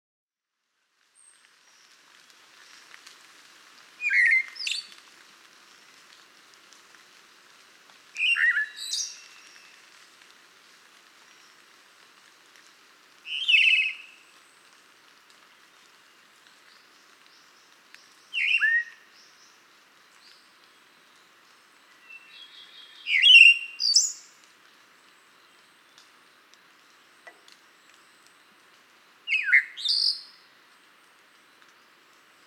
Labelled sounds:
Amami Thrush (Zoothera major)
- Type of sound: song
- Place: Amami forest, south-east part of Amami, Japan
- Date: 2015-05-30 8:00